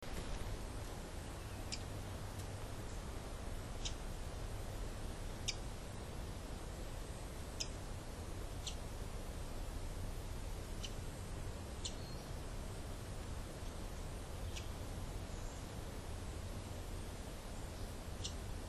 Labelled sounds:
Black-throated Grey Warbler (Setophaga nigrescens)
- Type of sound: call
- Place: Rocky Point Bird Observatory, Vancouver Island, BC, Canada
- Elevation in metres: 10
- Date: 2010-08-09 09:05
- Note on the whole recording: Contact calls given by hatch-year female while foraging in red alders